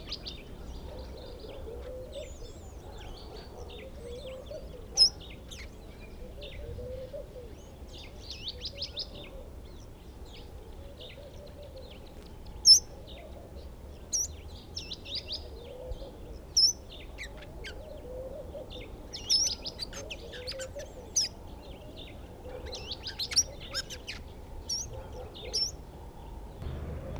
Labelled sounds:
Malachite Sunbird (Nectarinia famosa)
- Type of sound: call